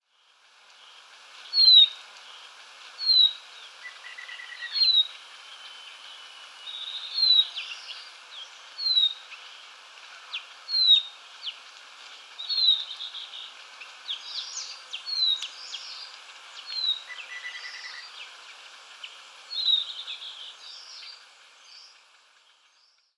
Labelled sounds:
Short-billed Minivet (Pericrocotus brevirostris)
- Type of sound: call
- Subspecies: neglectus
- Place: KM34.5 Ridge Fork, Doi Inthanon National Park, Thailand
- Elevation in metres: 1600
- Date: 2021-03-25 12:26